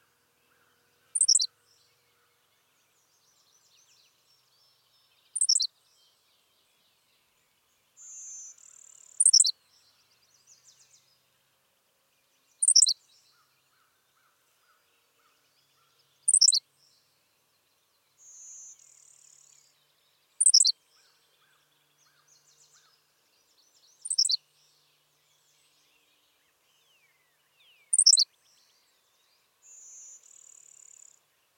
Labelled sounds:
Henslow's Sparrow (Centronyx henslowii)
- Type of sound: song